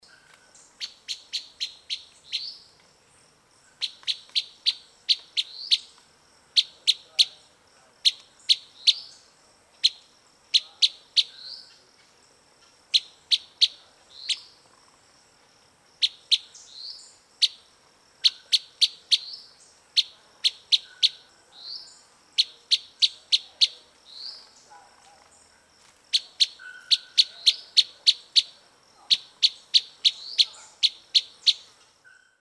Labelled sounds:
Tropical Pewee (Contopus cinereus)
- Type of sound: call
- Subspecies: cinereus
- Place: Ubatuba, SP. Folha Seca, Brazil
- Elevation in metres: 30
- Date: 2001-06-14 11:20
- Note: Humid forest. Natural calls of bird on bare branch, 17-18 m above ground